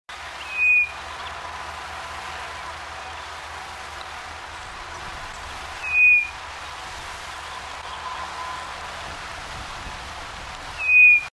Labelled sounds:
White-bellied Nothura (Nothura boraquira)
- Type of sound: song
- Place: Buena Vista (Santa Cruz)., Bolivia
- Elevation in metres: 325